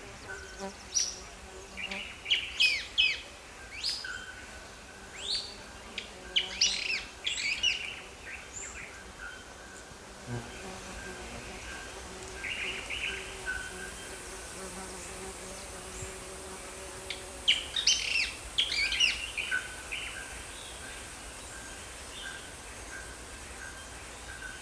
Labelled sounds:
Serra do Mar Tyrant-Manakin (Neopelma chrysolophum)
- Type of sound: song